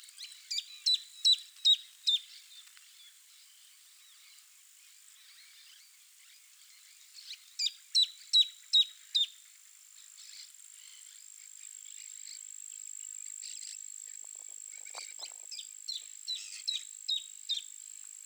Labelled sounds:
Freckle-breasted Thornbird (Phacellodomus striaticollis)
- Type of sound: song
- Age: adult
- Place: Aceguá, Rio Grande do Sul, Brazil
- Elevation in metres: 130
- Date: 2023-07-30